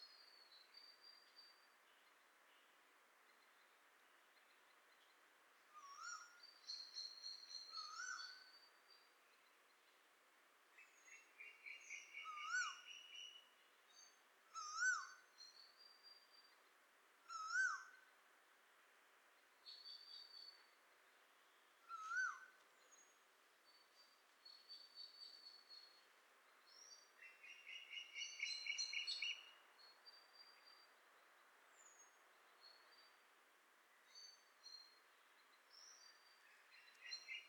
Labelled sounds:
Asian Koel (Eudynamys scolopaceus)
- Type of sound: call